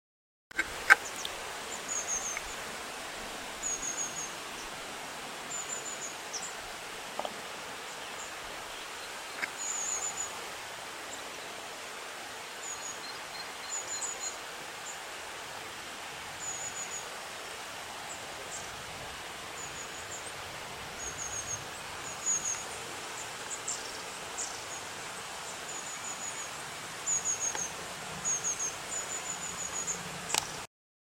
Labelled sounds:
Long-tailed Tit (Aegithalos caudatus)
- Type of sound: call
- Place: Sarcenas, Isère, Rhône-Alpes, France
- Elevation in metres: 1100
- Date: 2015-03-10 17:00